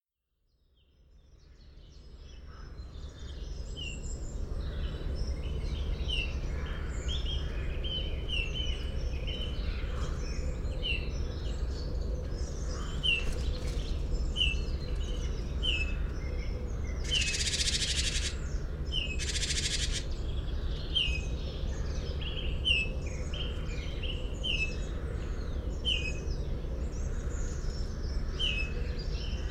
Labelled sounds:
Eurasian Bullfinch (Pyrrhula pyrrhula)
- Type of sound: call
- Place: Cobh, Cork, County Cork, Ireland
- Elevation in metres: 0
- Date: 2021-01-23 07:00